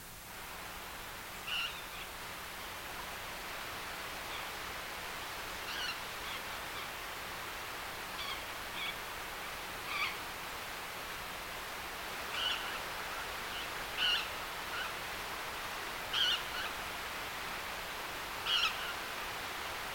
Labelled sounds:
Fuertes's Parrot (Hapalopsittaca fuertesi)
- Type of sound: flight call
- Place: Finca La Judea, Vereda Pedregales Alto, Génova, Quindio, Colombia
- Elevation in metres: 3300
- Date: 2009-04-10 17:25
- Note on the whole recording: OHM059B. 1326. Regrabación de XC129420 .Grupo de 12 individuos en borde de bosque, cerca a nidos artificiales, el grupo de disgrego